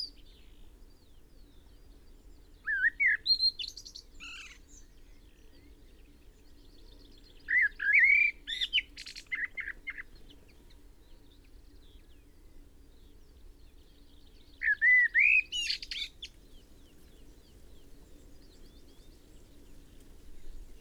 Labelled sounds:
Common Blackbird (Turdus merula)
- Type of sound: song
- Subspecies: merula
- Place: Ryedale District (near West Lutton), North Yorkshire, England, United Kingdom
- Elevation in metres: 100
- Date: 2022-05-26 06:14